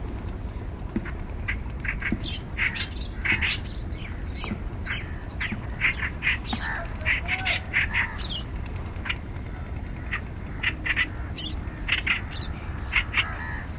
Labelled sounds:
Clamorous Reed Warbler (Acrocephalus stentoreus)
- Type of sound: song